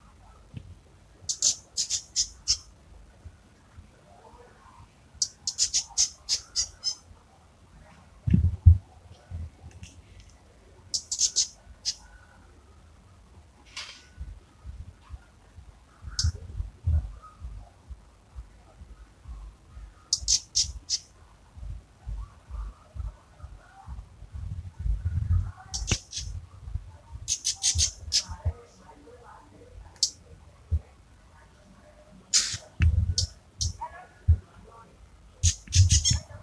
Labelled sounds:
Tickell's Blue Flycatcher (Cyornis tickelliae)
- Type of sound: call
- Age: adult
- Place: Dhanpuri, Panchmahal, Gujarat, India
- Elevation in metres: 120
- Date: 2021-02-20 19:00